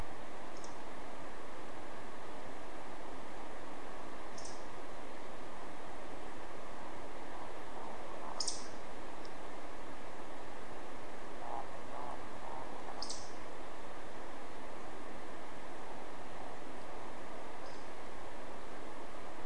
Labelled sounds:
Eurasian Woodcock (Scolopax rusticola)
- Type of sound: flight call, song
- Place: Bieszczady Mts., Gmina Cisna, leski, Podkarpackie Voivodeship, Poland
- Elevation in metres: 650
- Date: 2020-05-10 4:30